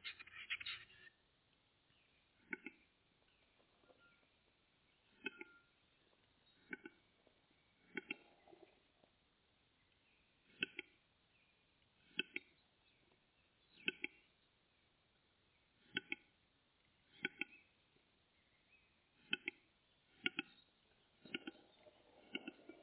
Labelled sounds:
Western Capercaillie (Tetrao urogallus)
- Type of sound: song